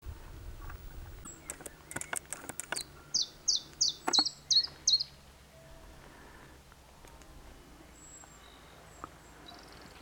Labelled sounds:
Common Chiffchaff (Phylloscopus collybita)
- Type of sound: song
- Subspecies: menzbieri
- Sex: male
- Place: Cəngəmiran, Lerik, Ardabil Province, Azerbaijan
- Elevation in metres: 1100
- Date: 2019-04-04 09:00